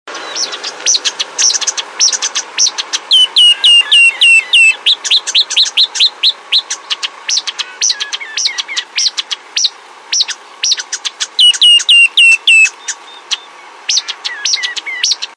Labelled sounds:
Red-faced Cisticola (Cisticola erythrops)
- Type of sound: song
- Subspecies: erythrops
- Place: coastal plains between Elmina and Komenda, Ghana
- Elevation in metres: 7
- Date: 2016-01-14 17:23
- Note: Slightly overmodulated